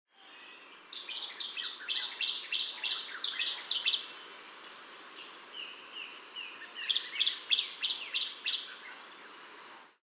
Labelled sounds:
Brown-headed Apalis (Apalis alticola)
- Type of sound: song
- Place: Chowo forest, Nyika NP, Zambia
- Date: 2017-12-09 05:30